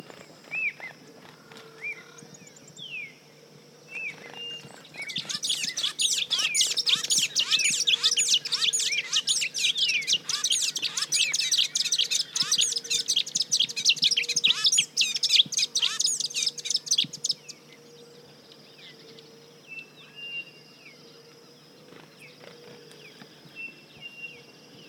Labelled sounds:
Long-tailed Reed Finch (Donacospiza albifrons)
- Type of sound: duet, song
- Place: Est. La Habana, Bolivia
- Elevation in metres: 150
- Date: 2021-09-27 06:20